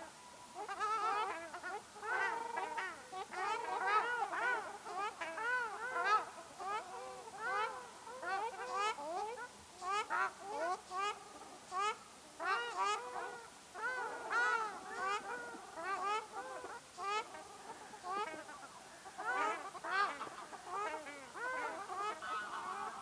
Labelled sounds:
Ruddy Shelduck (Tadorna ferruginea)
- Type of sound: call